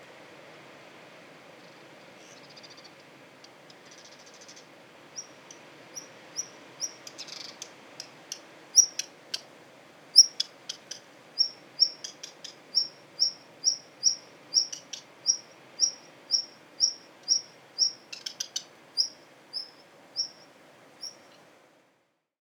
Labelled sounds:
Black Redstart (Phoenicurus ochruros)
- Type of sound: call